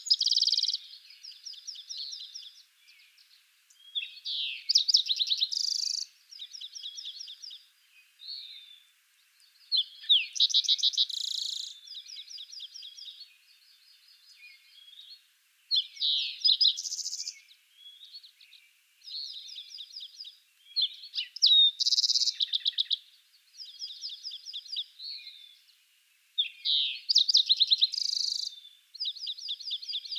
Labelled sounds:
Green-tailed Towhee (Pipilo chlorurus)
- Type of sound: dawn song